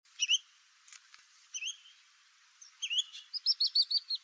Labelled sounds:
Spotted Redshank (Tringa erythropus)
- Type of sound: alarm call, call, flight call
- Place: Donja Bebrina, Općina Klakar, Brodsko-posavska županija, Croatia
- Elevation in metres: 90
- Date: 2021-09-03 07:30
- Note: Solitary bird on migration, probably juvenile by the looks; foraging in mud and shallow water; HPF